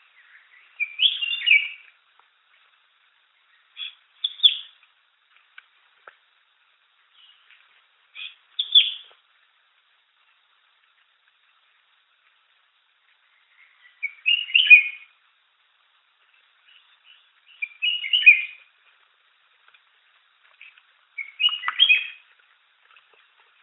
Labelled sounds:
Ashy Drongo (Dicrurus leucophaeus)
- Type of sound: song